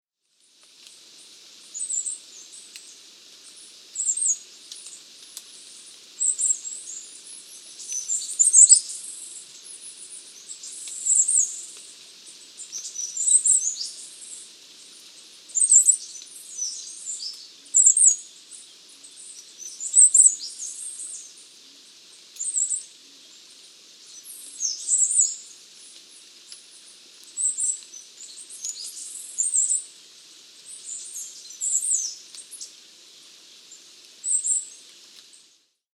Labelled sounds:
Wrenthrush (Zeledonia coronata)
- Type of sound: song
- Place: Providencia road, Cerro de la Muerte, San José, Costa Rica
- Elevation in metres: 2700
- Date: 2010-03-19 06:45
- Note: (Background: Sooty Thrush)